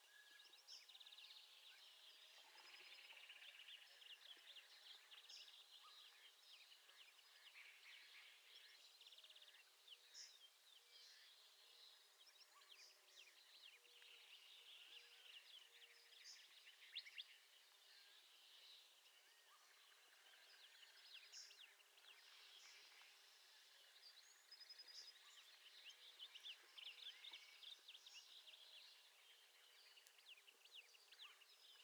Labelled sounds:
Curve-billed Thrasher (Toxostoma curvirostre)
- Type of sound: call